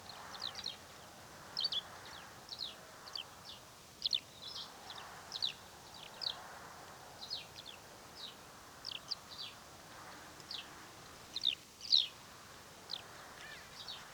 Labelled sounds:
Pin-tailed Sandgrouse (Pterocles alchata)
- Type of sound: call
- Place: Mas Chauvet / ISTRES, France
- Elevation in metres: 30
- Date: 2021-11-21 10:00